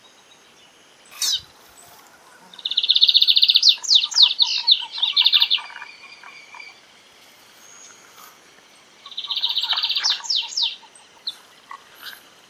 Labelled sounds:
Lined Seedeater (Sporophila lineola)
- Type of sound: song
- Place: Firminópolis, Goiás, Brazil
- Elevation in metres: 600
- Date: 2022-03-18 8:44